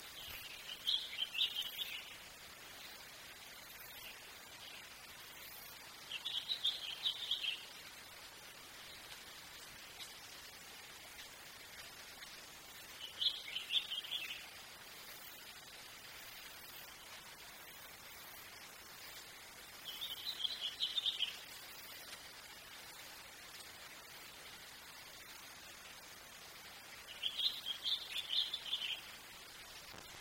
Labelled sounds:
Spectacled Bulbul (Ixodia erythropthalmos)
- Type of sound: call, song
- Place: Paya Maga, Sarawak, Borneo, Malaysia
- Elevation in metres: 900
- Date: 2015-04-03 09:30